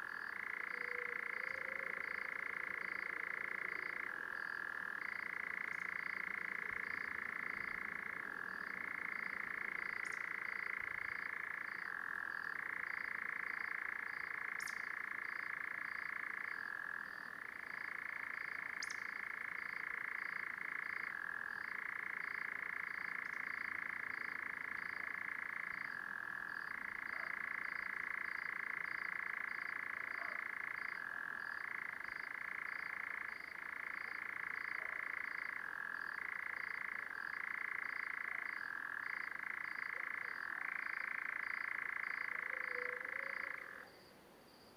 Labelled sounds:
European Nightjar (Caprimulgus europaeus)
- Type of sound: song